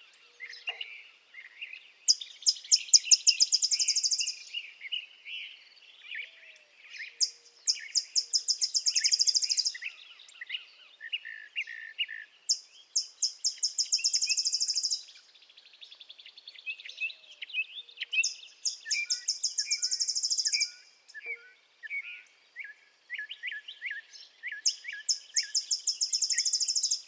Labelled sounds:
Rufous-winged Sparrow (Peucaea carpalis)
- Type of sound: song